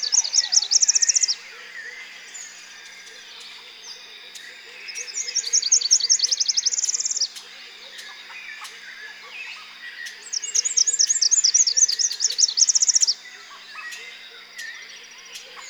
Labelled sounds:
Tropical Parula (Setophaga pitiayumi)
- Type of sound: song